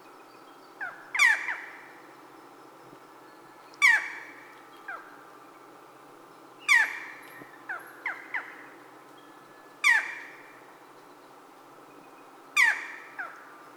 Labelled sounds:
Barred Forest Falcon (Micrastur ruficollis)
- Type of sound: song